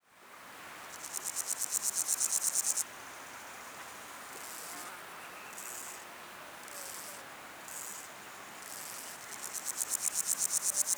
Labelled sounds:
Meadow Grasshopper (Pseudochorthippus parallelus)
- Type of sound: calling song
- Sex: male
- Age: adult
- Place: NSG Enzaue bei Roßwag und Burghalde, Germany
- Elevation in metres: 200
- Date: 2023-08-17 12:53
- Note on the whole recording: Mix of sun and clouds, very humid. Volume +30 dB, HPF 400 Hz 12 dB